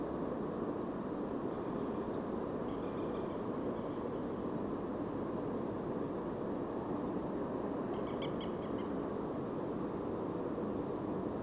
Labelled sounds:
Common Moorhen (Gallinula chloropus)
- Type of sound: flight call, nocturnal flight call
- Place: Chesterton, Cambridge, United Kingdom
- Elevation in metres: 10
- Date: 2018-05-07 00:13
- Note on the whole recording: Long sequence of a passing flyover, closest from 0:53